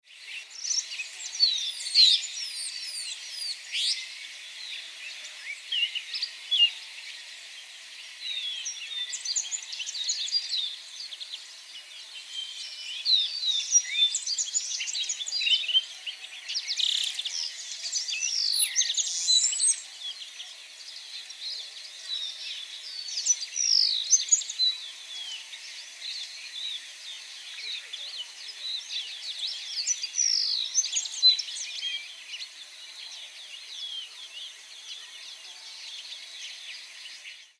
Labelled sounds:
Western Citril (Crithagra frontalis)
- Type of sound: song
- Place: Arusha, Arusha, Tanzania
- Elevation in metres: 1400
- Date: 2011-11-09 16:31
- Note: Small flock vocalizing. Habitat: gardens and fields